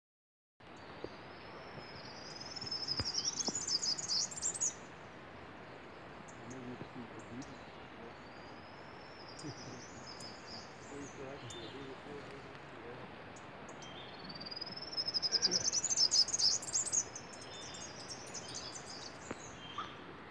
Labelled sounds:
Three-striped Warbler (Basileuterus tristriatus)
- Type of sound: song
- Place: Reserva La Romera, Sabaneta, Antioquia, Colombia
- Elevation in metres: 1900
- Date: 2017-07-27 08:30